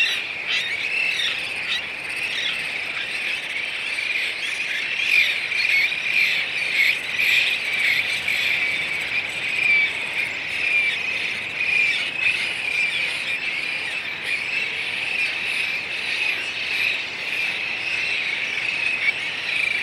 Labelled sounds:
Cassin's Auklet (Ptychoramphus aleuticus)
- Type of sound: song